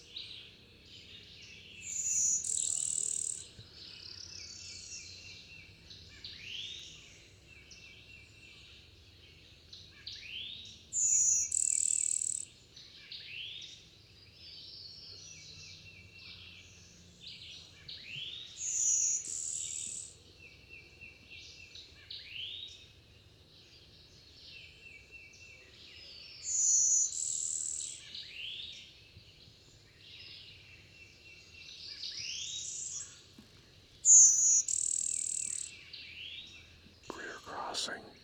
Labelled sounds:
White-eyed Vireo (Vireo griseus)
- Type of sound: song